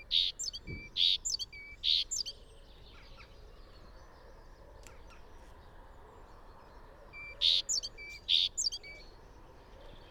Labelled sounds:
Great Tit (Parus major)
- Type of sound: call